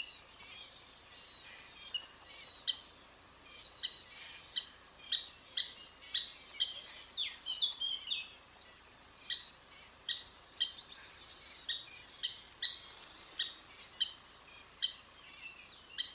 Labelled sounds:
Water Rail (Rallus aquaticus)
- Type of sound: alarm call